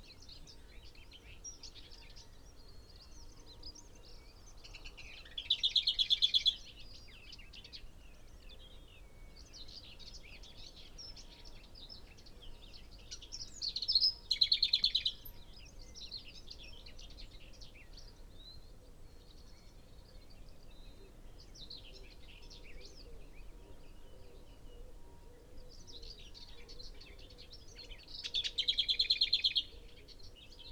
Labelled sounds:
Lesser Whitethroat (Curruca curruca)
- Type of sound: song